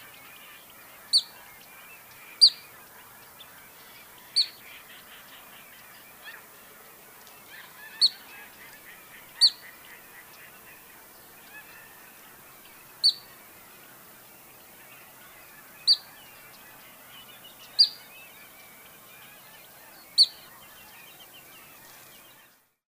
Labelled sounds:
Black Phoebe (Sayornis nigricans)
- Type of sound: call